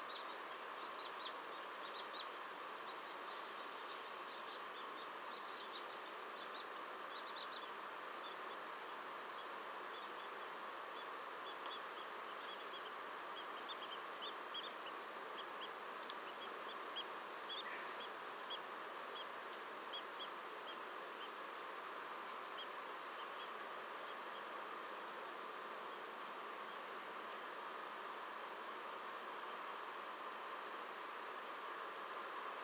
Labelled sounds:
Wood Sandpiper (Tringa glareola)
- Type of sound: nocturnal flight call